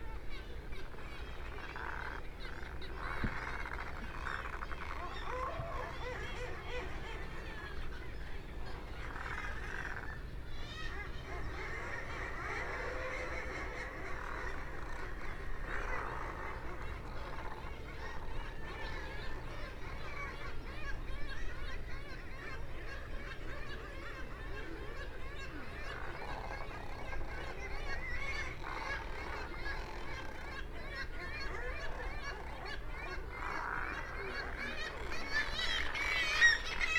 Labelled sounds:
Razorbill (Alca torda)